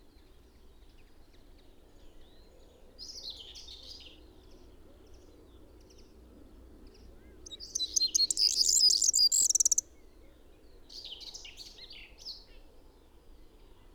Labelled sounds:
Corn Bunting (Emberiza calandra)
- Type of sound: song